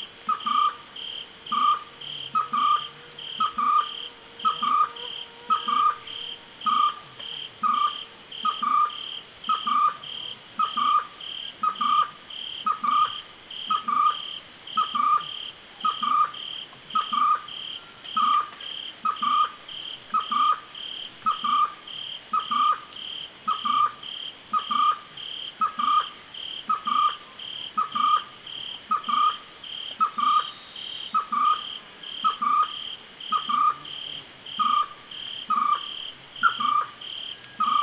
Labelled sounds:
Chestnut-headed Crake (Rufirallus castaneiceps)
- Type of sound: song